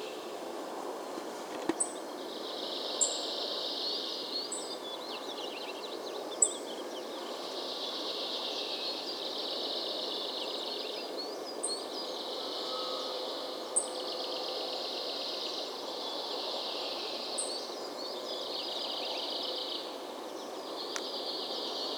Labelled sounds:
Yellow-browed Bunting (Emberiza chrysophrys)